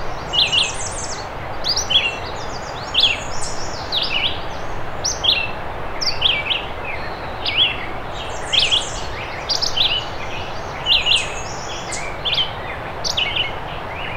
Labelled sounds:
Red-eyed Vireo (Vireo olivaceus)
- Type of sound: song